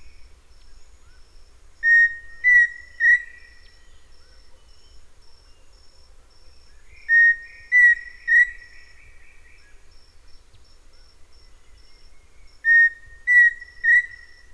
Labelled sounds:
Pheasant Cuckoo (Dromococcyx phasianellus)
- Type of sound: song